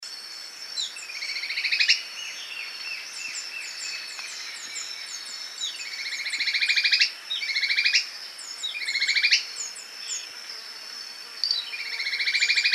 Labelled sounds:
White-throated Spadebill (Platyrinchus mystaceus)
- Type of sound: song
- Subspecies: niveigularis
- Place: Serra do Quengo, Usina Frei Caneca, Jaqueira, Pernambuco, Brazil
- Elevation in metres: 710
- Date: 2003-09-29 5:30